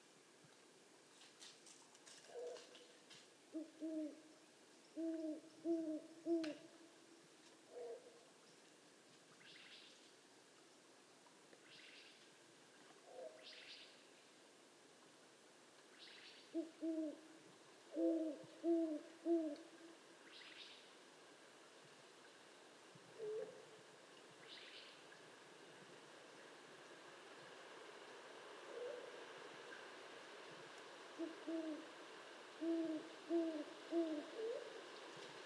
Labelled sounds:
Great Horned Owl (Bubo virginianus)